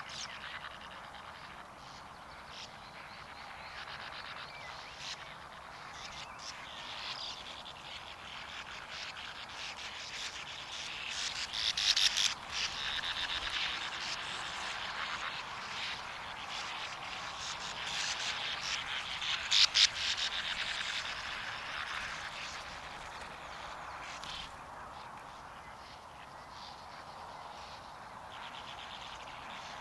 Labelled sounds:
Sand Martin (Riparia riparia)